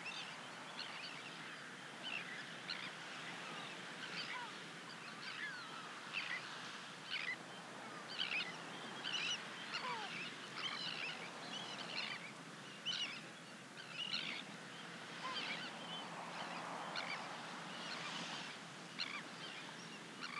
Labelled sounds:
Sandwich Tern (Thalasseus sandvicensis)
- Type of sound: flight call